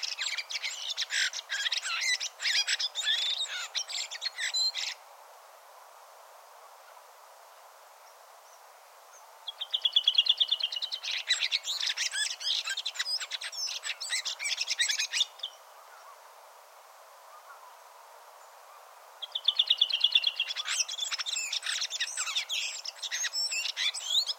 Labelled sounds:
Redwing (Turdus iliacus)
- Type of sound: song